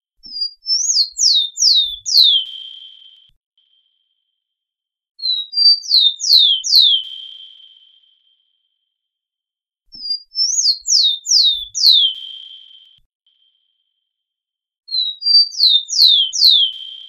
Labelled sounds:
Rufous-collared Sparrow (Zonotrichia capensis)